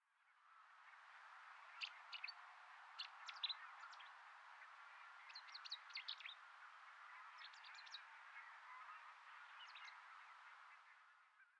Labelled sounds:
Cetti's Warbler (Cettia cetti)
- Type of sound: song
- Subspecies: cetti
- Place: Natuurontwikkelingsgebied Willeskop, Montfoort, Utrecht, Netherlands
- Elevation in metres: 0
- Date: 2022-01-28 09:29